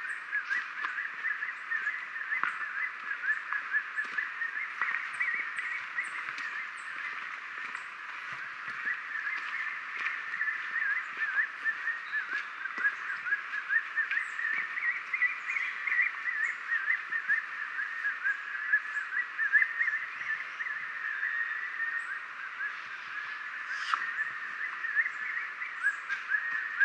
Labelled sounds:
Crowned Eagle (Stephanoaetus coronatus)
- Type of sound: display flight